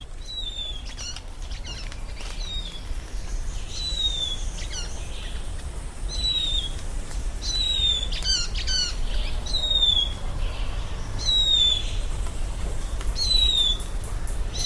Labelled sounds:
Unicolored Antwren (Myrmotherula unicolor)
- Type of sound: call, song
- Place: Nova Veneza, Santa Catarina, Brasil, Brazil
- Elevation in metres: 90
- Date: 2013-12-24 11:30